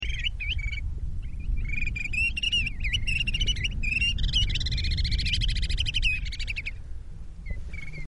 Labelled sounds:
White-bellied Seedsnipe (Attagis malouinus)
- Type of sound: call
- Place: PN Lago Puelo, Chubut, Argentina
- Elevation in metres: 1000
- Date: 2012-02-20 10:00